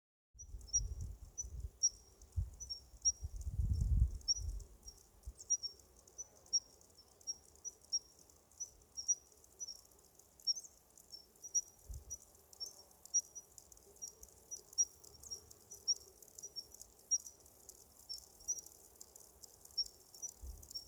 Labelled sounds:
Tree Pipit (Anthus trivialis)
- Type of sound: alarm call
- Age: adult
- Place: Sila National Park, Province of Cosenza, Calabria, Italy
- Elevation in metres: 1600
- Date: 2022-06-29 16:40